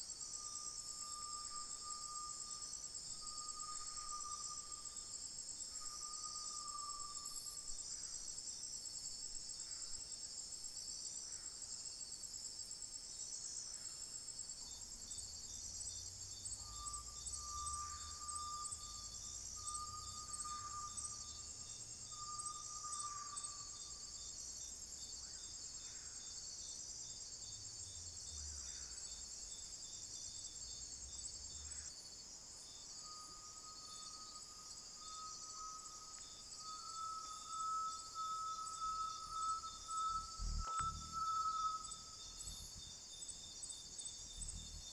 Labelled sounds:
Great Tinamou (Tinamus major)
- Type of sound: song